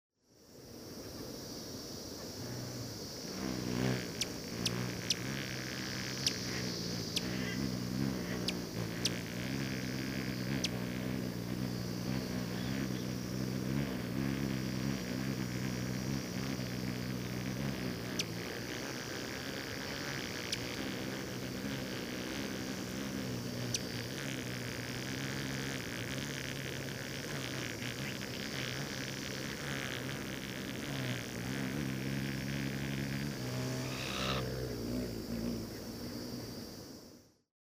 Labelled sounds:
Lucifer Sheartail (Calothorax lucifer)
- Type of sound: call
- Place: Laguna Meadows Trail, Big Bend National Park, Brewster Co., Texas, United States
- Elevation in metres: 2000
- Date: 2011-06-20 17:48